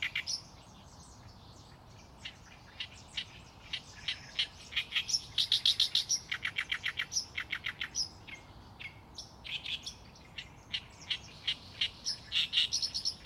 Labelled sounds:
Oriental Reed Warbler (Acrocephalus orientalis)
- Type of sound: song